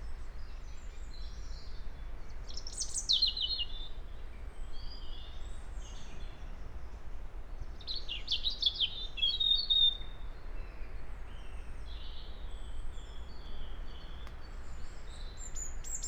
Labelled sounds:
European Robin (Erithacus rubecula)
- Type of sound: song